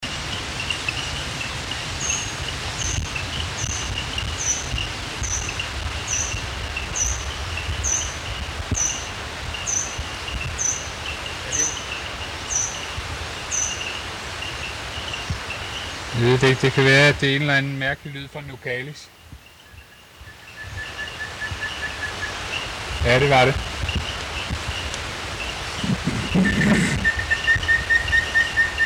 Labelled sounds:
Chestnut-naped Antpitta (Grallaria nuchalis)
- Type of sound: song
- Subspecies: obsoleta
- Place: Pichincha: sw-slope of Volcán Corazon, Ecuador
- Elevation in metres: 3150
- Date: 1995-01-22